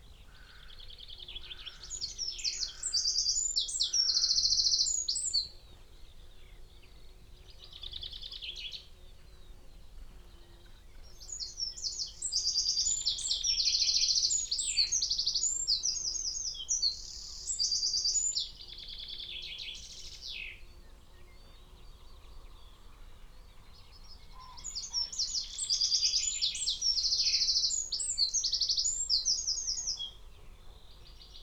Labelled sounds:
Willow Warbler (Phylloscopus trochilus)